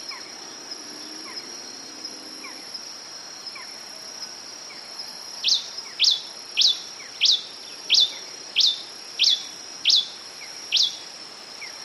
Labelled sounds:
Red Pileated Finch (Coryphospingus cucullatus)
- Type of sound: song